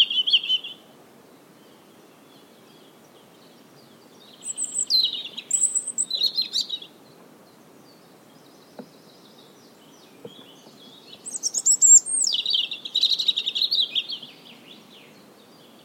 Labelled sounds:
European Robin (Erithacus rubecula)
- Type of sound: song